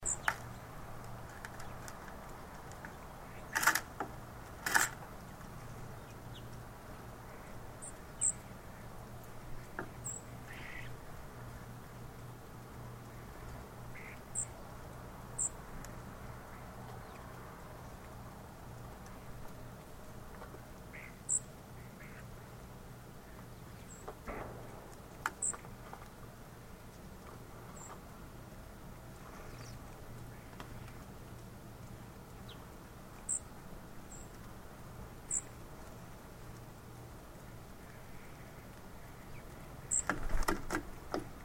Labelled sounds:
Dark-eyed Junco (Junco hyemalis)
- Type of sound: call
- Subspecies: hyemalis
- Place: Yard, Croton, New York, United States
- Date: 2014-02-02 14:30